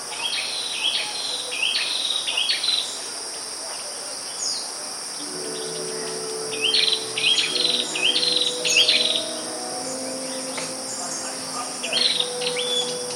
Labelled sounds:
Olive-backed Tailorbird (Orthotomus sepium)
- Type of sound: call
- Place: Cibodas Botanical Gardens, Java, Indonesia
- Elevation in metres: 1100
- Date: 2014-10-02 09:00